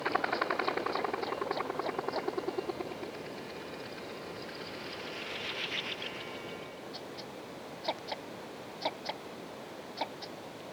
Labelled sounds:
Northern Shoveler (Spatula clypeata)
- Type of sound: call, flight call
- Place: Arrondissement de Quimper (near Pont-Croix), Finistère, Bretagne, France
- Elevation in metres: 0
- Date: 2024-01-25 00:30